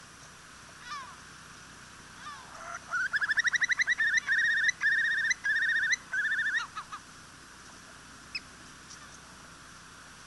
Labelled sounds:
Eurasian Curlew (Numenius arquata)
- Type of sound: song
- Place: Ballycotton, County Cork, Ireland
- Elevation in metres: 0
- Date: 2022-07-27 07:00